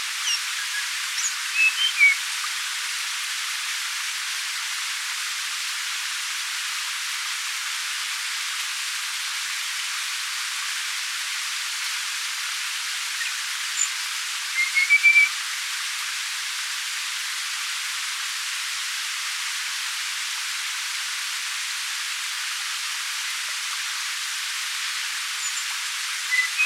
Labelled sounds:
Brown-chested Jungle Flycatcher (Cyornis brunneatus)
- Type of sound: song